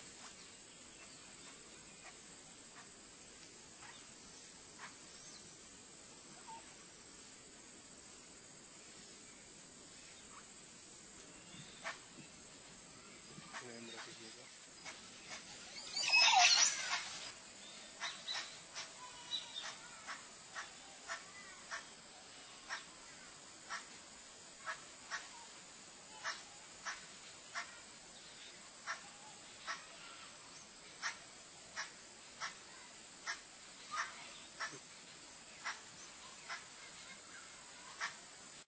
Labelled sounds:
Montezuma Oropendola (Psarocolius montezuma)